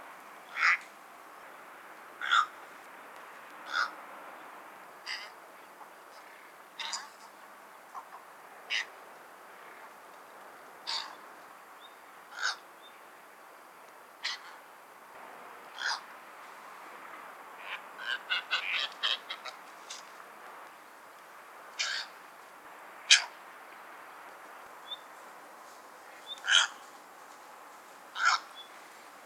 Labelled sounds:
Western Cattle Egret (Bubulcus ibis)
- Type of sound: call